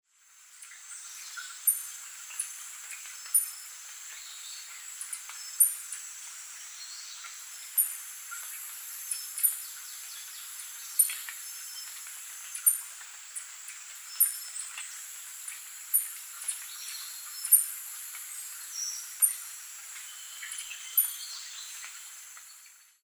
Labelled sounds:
Blue-whiskered Tanager (Tangara johannae)
- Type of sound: call
- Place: Esmeraldas: Playa de Oro, foothill zone ca. 7 km E of village, Río Santiago, Ecuador
- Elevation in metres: 130
- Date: 1997-08-07
- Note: Moore et al. 2013: Bird Sounds of Ecuador DVD Family group